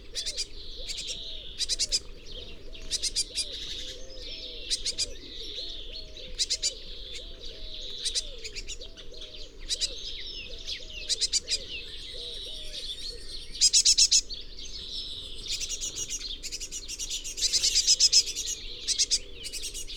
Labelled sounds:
Great Tit (Parus major)
- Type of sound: call